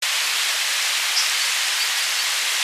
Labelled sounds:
White-throated Dipper (Cinclus cinclus)
- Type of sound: call
- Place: Georgia Borjomi Natonial Park, Georgia
- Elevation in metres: 950
- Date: 2013-05-11 14:00